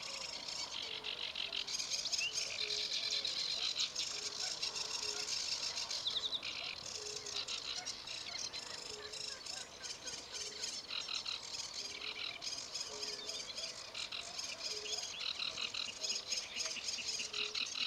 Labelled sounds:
Sedge Warbler (Acrocephalus schoenobaenus)
- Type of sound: song